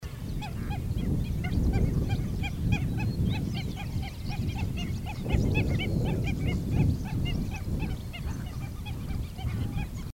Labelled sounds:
White-backed Stilt (Himantopus melanurus)
- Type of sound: call
- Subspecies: melanurus
- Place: Alrededores de Saladillo, Saladillo, provincia Buenos Aires, Argentina
- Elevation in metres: 45
- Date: 2007-10-15